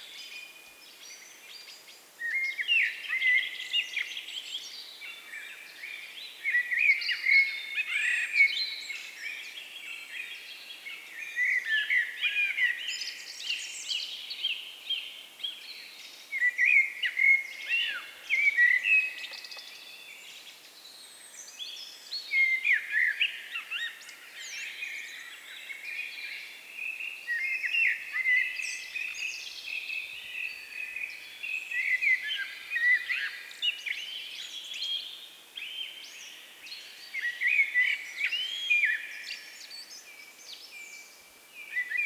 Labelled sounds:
Common Blackbird (Turdus merula)
- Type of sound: song